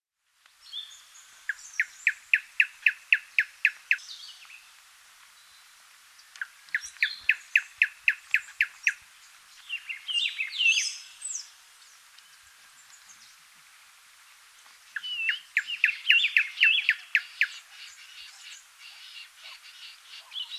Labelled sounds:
Elegant Crescentchest (Melanopareia elegans)